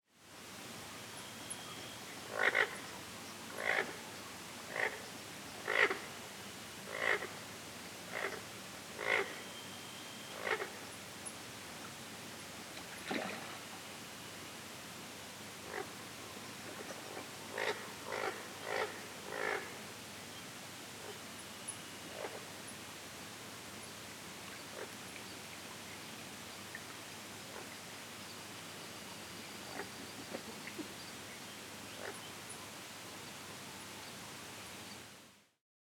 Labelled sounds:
Grey Teal (Anas gracilis)
- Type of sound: call
- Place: Mount Wood Homestead area, Sturt NP, New South Wales, Australia
- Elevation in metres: 130
- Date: 2019-08-28 01:00
- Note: Originally thought this may have been the call of Australasian Shoveler, but it seems likely to be Grey Teal after comparing with other recordings of that species eg. XC611300